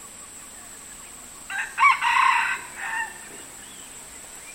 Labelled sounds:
Red Junglefowl (Gallus gallus)
- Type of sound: call
- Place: Lower Kinabatangan River, Sabah, Borneo, Malaysia
- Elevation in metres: 10
- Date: 2015-08-29 10:30